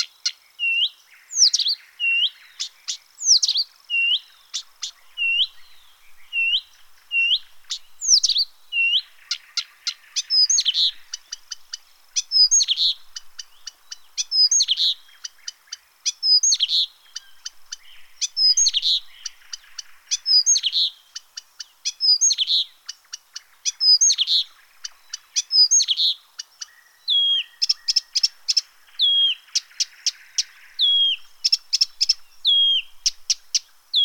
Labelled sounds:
Blyth's Reed Warbler (Acrocephalus dumetorum)